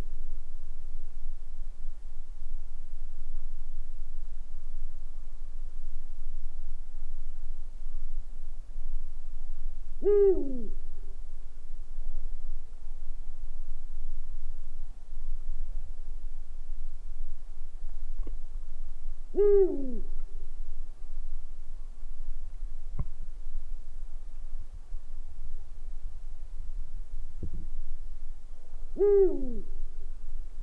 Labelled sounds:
Eurasian Eagle-Owl (Bubo bubo)
- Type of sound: song